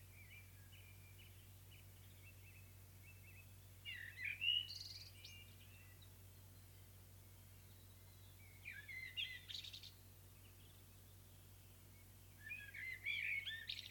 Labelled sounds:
Common Blackbird (Turdus merula)
- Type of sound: dawn song